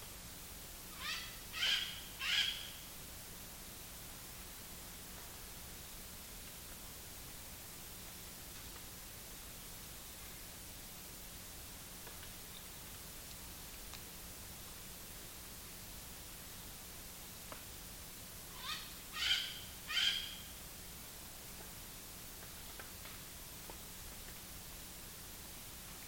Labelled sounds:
White-capped Parrot (Pionus seniloides)
- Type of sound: flight call, song
- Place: Parque Regional Barbas-Bremen, Filandia, Quindio., Colombia
- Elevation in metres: 1800
- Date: 2009-06-17 09:00
- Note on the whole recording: Ref: PNR Barbas 004B 2759. Ocho individuos en vuelo. Bosque montano bajo. Vocalización Natural. Grabaciones realizadas junto con Pedro Jose Cardona Camacho